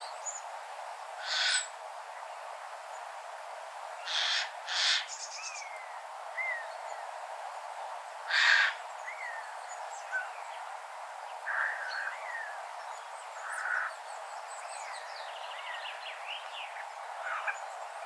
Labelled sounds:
Eurasian Jay (Garrulus glandarius)
- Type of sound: call
- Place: Neuburg-Schrobenhausen (near Neuburg), Oberbayern, Bayern, Germany
- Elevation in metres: 380
- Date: 2015-03-24 12:00
- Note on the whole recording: "different calls" --- at the rim of mixed forest in an 'snag-tree area'-- sound was trapped! ..."Vielen Dank an Maximilian R.!! -der meinen recorder Vorort Brachte"